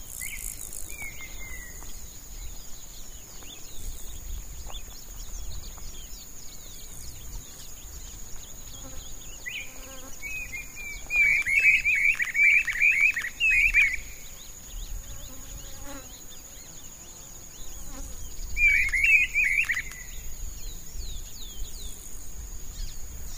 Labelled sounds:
Streamer-tailed Tyrant (Gubernetes yetapa)